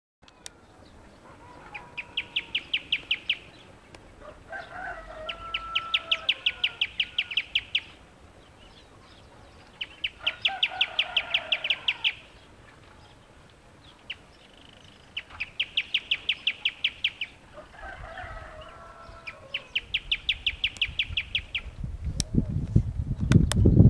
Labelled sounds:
Band-tailed Hornero (Furnarius figulus)
- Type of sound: song
- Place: Riacho do Olho Dagua Mago-Pão de Açúcar-Alagoas-Brasil, Brazil
- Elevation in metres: 300
- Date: 2012-04-14 07:05
- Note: o individuo cantava sozinho após seu parceiro voar para longe